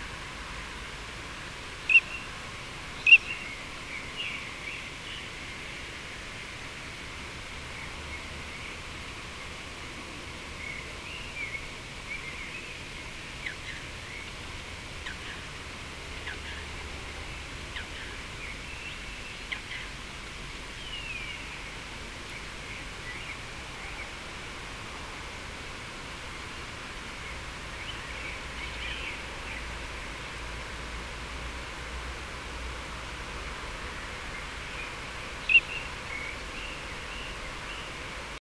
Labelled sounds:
Eurasian Teal (Anas crecca)
- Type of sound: song